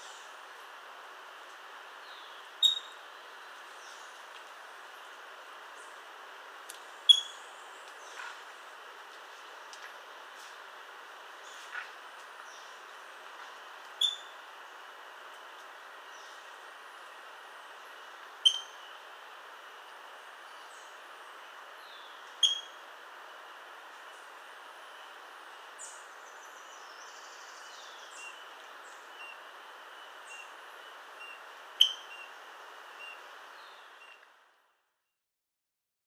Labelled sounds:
Scale-crested Pygmy Tyrant (Lophotriccus pileatus)